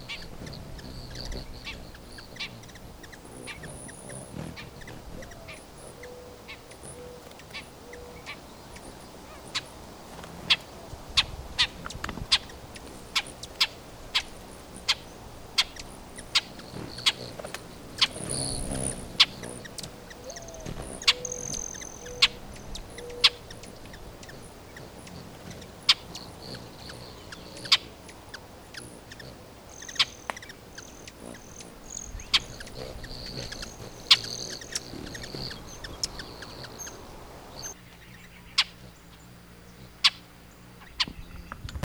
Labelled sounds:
Scott's Oriole (Icterus parisorum)
- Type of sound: call